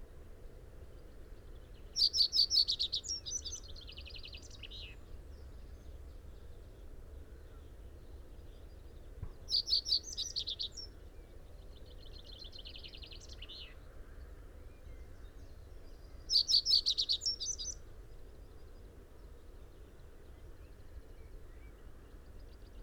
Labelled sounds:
Common Reed Bunting (Emberiza schoeniclus)
- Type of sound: song